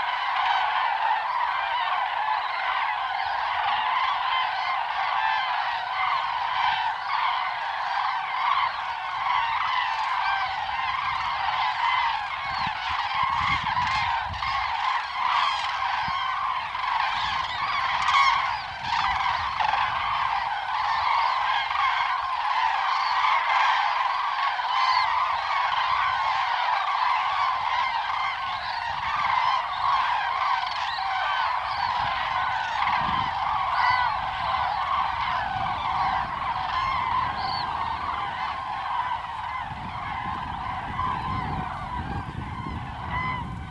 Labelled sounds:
Common Crane (Grus grus)
- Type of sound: call